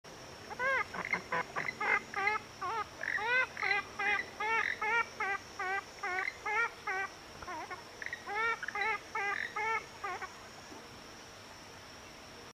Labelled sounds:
Western Swamphen (Porphyrio porphyrio)
- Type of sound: call
- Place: brazo del este, sevilla, andalucía, Spain
- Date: 2016-08-13